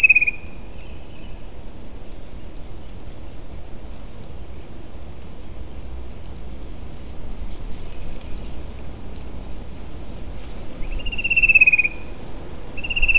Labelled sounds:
Fan-tailed Cuckoo (Cacomantis flabelliformis)
- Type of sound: song